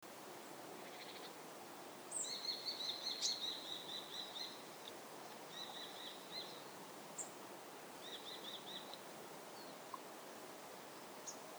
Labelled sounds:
Common Kestrel (Falco tinnunculus)
- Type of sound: call
- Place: Bobingen / Schwettinger -in Bayern, Germany
- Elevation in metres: 516
- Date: 2018-11-09 13:00